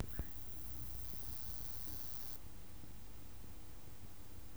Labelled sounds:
Whitish Meadow Katydid (Conocephalus albescens)
- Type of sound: calling song
- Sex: male
- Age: adult
- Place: New South Wales, Sydney, Australia
- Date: 1983-01-17
- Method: studio recording
- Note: Filename: coal8204_125.wav; light: position-detection lamp?; recorder: Racal; microphone: B&K 1/2 (oder 1/4?); tape no.: R82-5; Tier in Drosophila-Glas singend